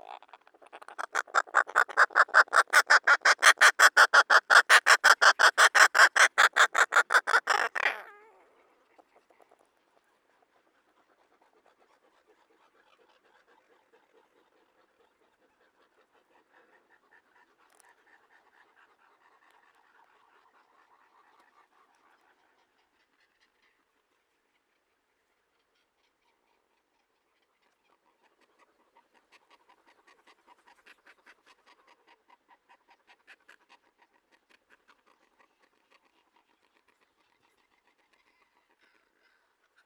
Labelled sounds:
Antarctic Petrel (Thalassoica antarctica)